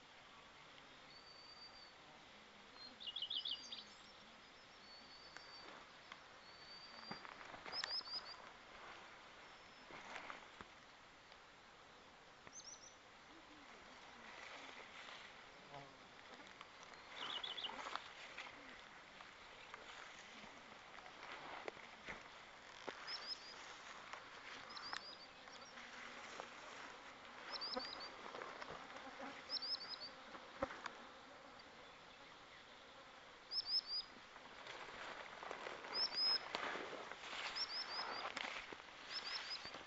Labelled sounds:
Common Redstart (Phoenicurus phoenicurus)